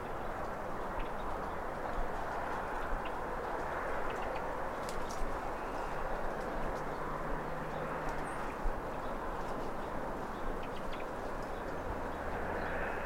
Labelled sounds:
Hermit Thrush (Catharus guttatus)
- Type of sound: call